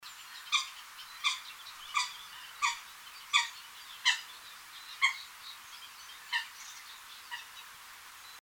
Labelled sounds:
Eurasian Coot (Fulica atra)
- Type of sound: call
- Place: Echinger Stausee, Lower Bavaria, Bavaria, Germany
- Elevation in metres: 400
- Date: 2017-05-03 10:00